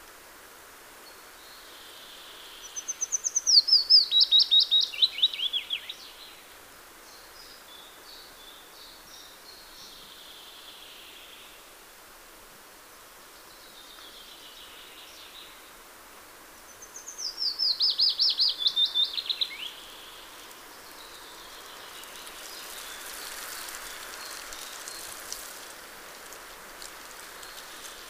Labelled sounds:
Willow Warbler (Phylloscopus trochilus)
- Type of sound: song